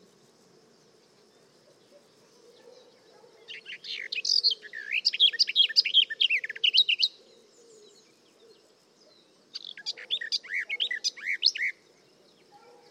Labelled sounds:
Garden Warbler (Sylvia borin)
- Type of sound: song